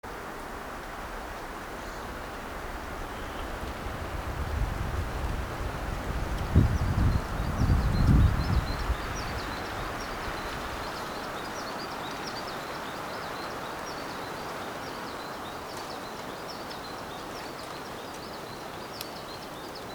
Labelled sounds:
Common Chiffchaff (Phylloscopus collybita)
- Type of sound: song
- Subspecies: tristis
- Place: Momskiy Natsional'nyy Ulus, Sakha Republic, Russian Federation
- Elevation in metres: 420
- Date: 2021-06-17 08:30